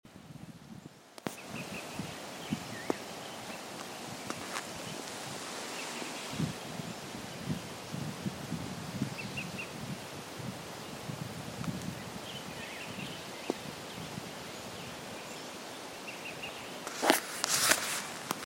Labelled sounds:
Olive-sided Flycatcher (Contopus cooperi)
- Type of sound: call
- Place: Washington (near Everson), Whatcom County, Washington, United States
- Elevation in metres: 140
- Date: 2018-06-09 06:00